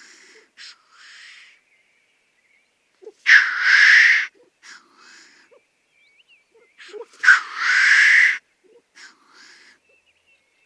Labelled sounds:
Black Grouse (Lyrurus tetrix)